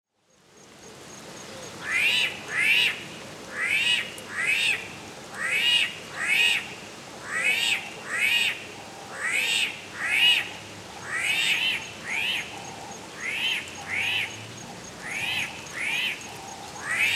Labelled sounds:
Tropical Boubou (Laniarius major)
- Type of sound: call
- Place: Northern Tuli Game Reserve, Botswana
- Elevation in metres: 550
- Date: 2023-09-07 07:00